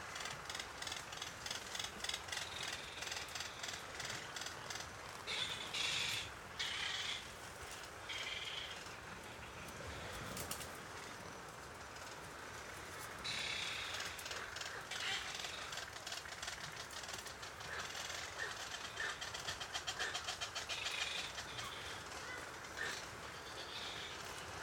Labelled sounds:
Black Noddy (Anous minutus)
- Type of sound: call